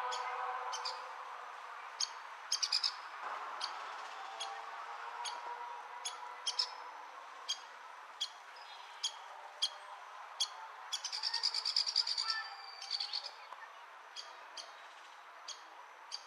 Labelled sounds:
Ladder-backed Woodpecker (Dryobates scalaris)
- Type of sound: call